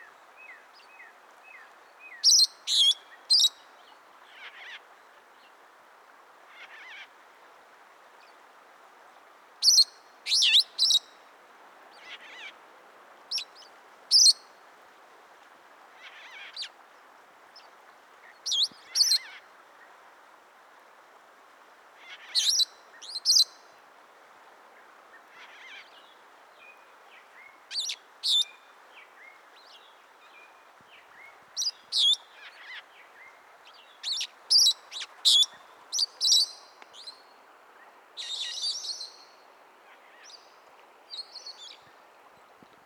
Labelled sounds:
Meyer's Parrot (Poicephalus meyeri)
- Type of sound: call, flight call
- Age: adult
- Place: Mpala Research Centre Campsite, Laikipia County, Kenya
- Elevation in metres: 1700
- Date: 2022-08-25 17:30